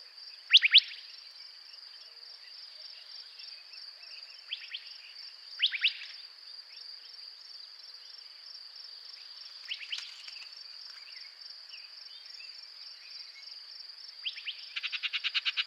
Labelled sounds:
Bullock's Oriole (Icterus bullockii)